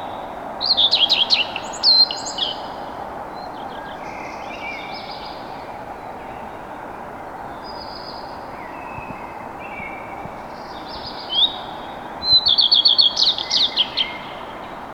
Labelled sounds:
Common Redstart (Phoenicurus phoenicurus)
- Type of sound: song